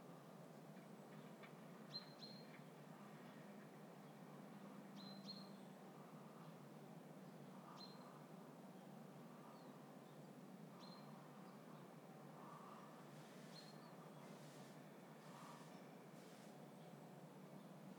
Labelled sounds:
Common Chaffinch (Fringilla coelebs)
- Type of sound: call